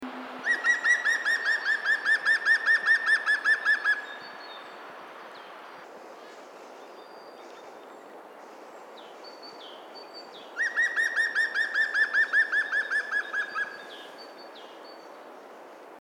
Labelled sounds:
European Green Woodpecker (Picus viridis)
- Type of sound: song
- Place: Białowieża (near Budy), Hajnówka County, Podlaskie Voivodeship, Poland
- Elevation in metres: 170
- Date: 2013-04-01 09:05
- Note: Large interval shortened (as you can hear!), male calling in Oak (Quercus)